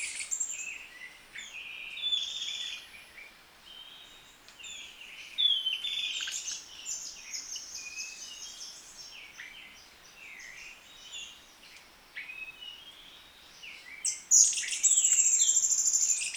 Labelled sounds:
Roraiman Flycatcher (Myiophobus roraimae)
- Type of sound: song